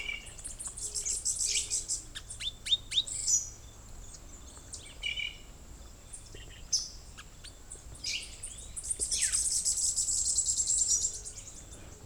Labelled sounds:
Zapata Sparrow (Torreornis inexpectata)
- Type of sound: song
- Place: Cayo Coco, Ciego de Avila, Cuba
- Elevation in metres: 10
- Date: 2018-02-26 07:30